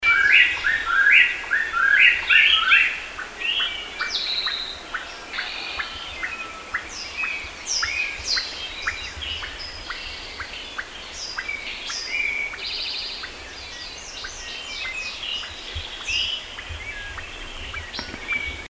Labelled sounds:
Eastern Whip-poor-will (Antrostomus vociferus)
- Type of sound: call, song
- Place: Foothills Parkway, Walland, Tennessee, United States
- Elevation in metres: 400
- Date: 2012-06-03
- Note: after a rapid series it sat and called for a while like this